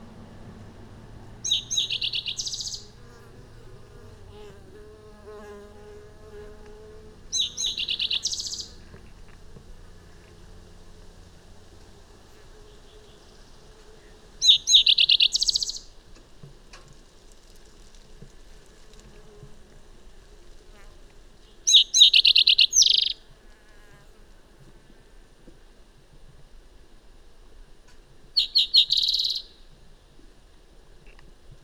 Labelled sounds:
Spotted Towhee (Pipilo maculatus)
- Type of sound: song
- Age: adult
- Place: Toyn Creek, Ruby Mountains, Elko County, Nevada, United States
- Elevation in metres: 2200
- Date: 2021-07-18 08:30
- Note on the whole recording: Recording is normalized. Bird singing 2-4 meters in aspen scrub. Riparian zone with aspen and willow bounded by mountain brush